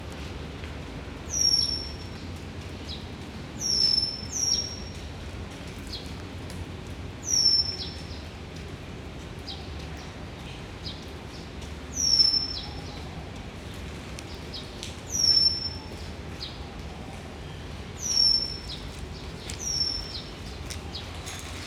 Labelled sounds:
Blue Whistling Thrush (Myophonus caeruleus)
- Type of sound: call
- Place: Chongqing, Chong Qing Shi, China
- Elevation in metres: 240
- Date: 2022-05-27 11:29